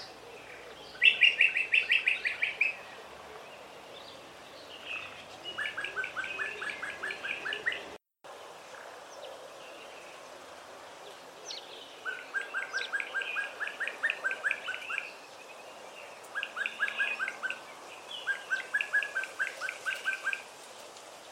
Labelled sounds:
Bokmakierie (Telophorus zeylonus)